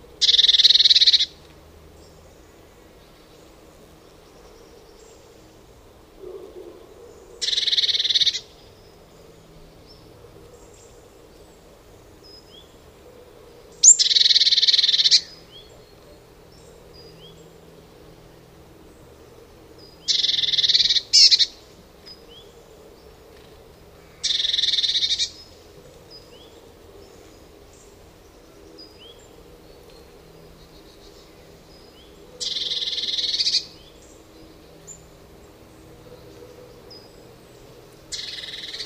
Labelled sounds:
Eurasian Blue Tit (Cyanistes caeruleus)
- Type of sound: call